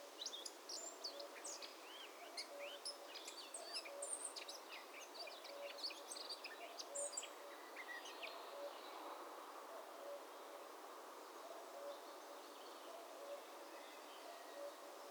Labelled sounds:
Eurasian Blackcap (Sylvia atricapilla)